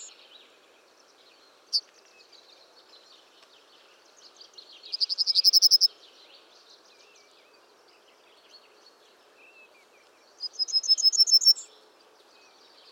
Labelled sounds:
Yellowhammer (Emberiza citrinella)